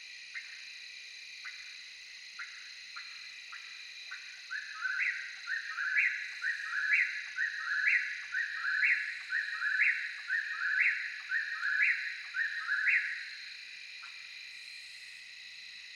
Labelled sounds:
Eastern Whip-poor-will (Antrostomus vociferus)
- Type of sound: song
- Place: Ouachita Mountains, United States
- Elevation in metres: 271
- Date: 2011-09-17 19:56
- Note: Just after dark, in Ouachita Mountains near standing water in a stream